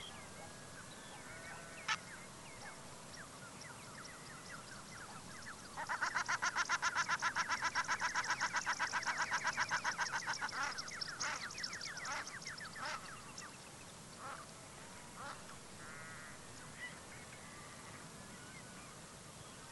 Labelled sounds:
Common Shelduck (Tadorna tadorna)
- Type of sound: nocturnal flight call
- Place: Coddstown, Wexford, County Wexford, Ireland
- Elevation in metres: 0
- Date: 2022-05-07 02:00